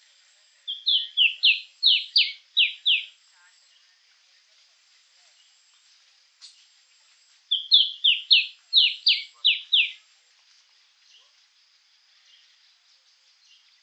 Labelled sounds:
Splendid Sunbird (Cinnyris coccinigastrus)
- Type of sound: song